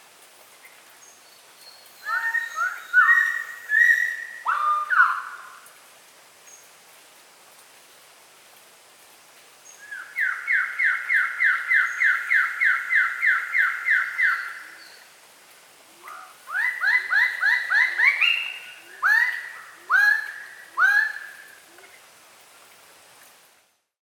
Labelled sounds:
Lesser Bird-of-paradise (Paradisaea minor)
- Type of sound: song